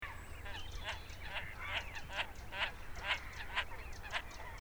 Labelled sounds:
Great Crested Grebe (Podiceps cristatus)
- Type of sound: call
- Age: adult
- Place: Sedgemoor (near Westhay), Somerset, England, United Kingdom
- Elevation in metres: 0
- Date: 2022-02-11 07:00
- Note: Calls from pair on reed-fringed pool